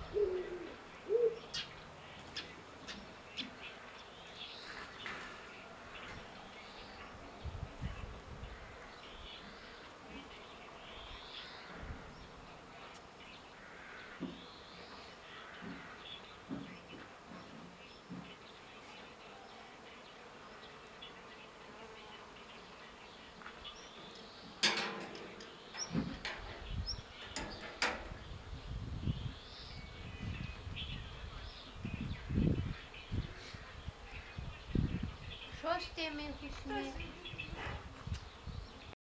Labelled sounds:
Black Redstart (Phoenicurus ochruros)
- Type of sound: call